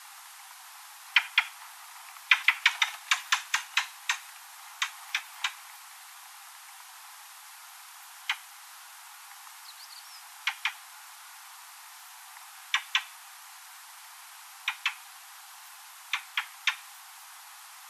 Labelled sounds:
Ring Ouzel (Turdus torquatus)
- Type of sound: alarm call
- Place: Arette, Pyrénées-Atlantiques, Aquitaine, France
- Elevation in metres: 1700
- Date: 2014-06-20 19:00
- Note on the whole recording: Calls of alert of an adult probably near the nest